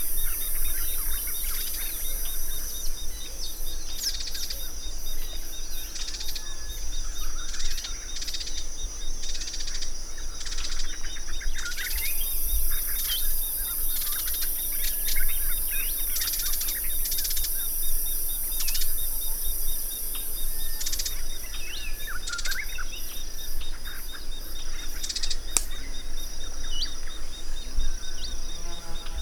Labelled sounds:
Olive-bellied Sunbird (Cinnyris chloropygius)
- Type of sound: call
- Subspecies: orphogaster
- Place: Ngogo Research Camp, Kibale National Park, Kabarole, Western Region, Uganda
- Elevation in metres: 1400
- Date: 2013-03-06 07:00
- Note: Same individual as XC137084, but before playback